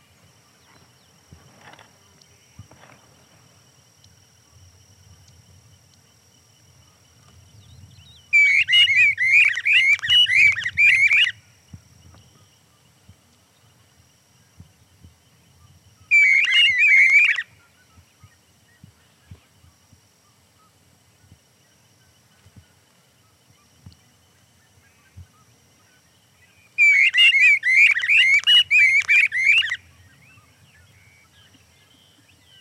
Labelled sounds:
Streamer-tailed Tyrant (Gubernetes yetapa)
- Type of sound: song